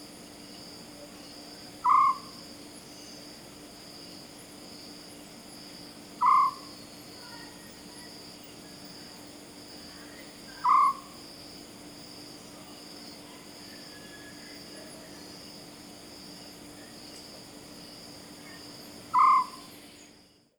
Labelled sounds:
African Scops Owl (Otus senegalensis)
- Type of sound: song